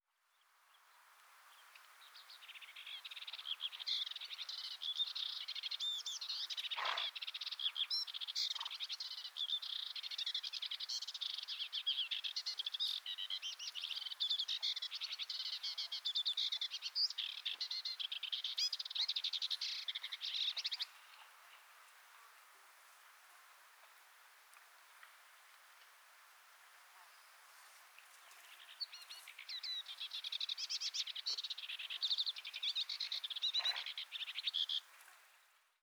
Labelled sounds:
Sykes's Warbler (Iduna rama)
- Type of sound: song
- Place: Akzhar, Balkhash District, Almaty Province, Kazakhstan
- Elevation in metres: 380
- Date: 2023-06-09 13:30